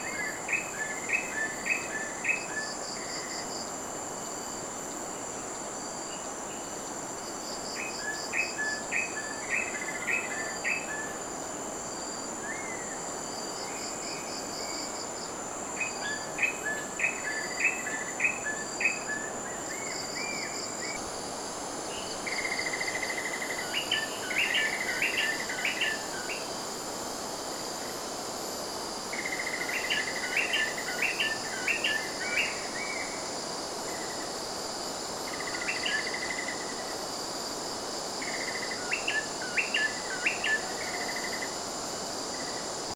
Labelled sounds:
Rufous-tailed Tailorbird (Orthotomus sericeus)
- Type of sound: song